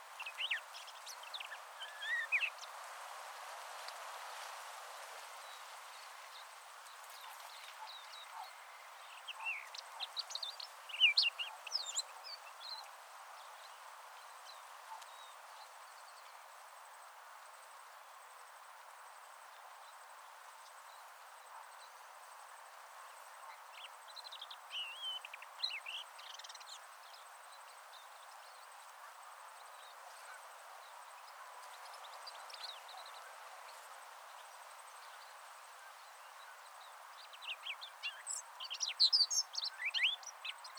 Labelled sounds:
Silvereye (Zosterops lateralis)